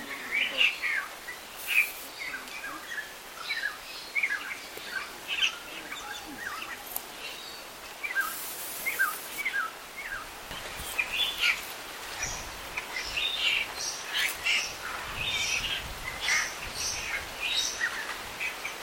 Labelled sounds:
Grey Friarbird (Philemon kisserensis)
- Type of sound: call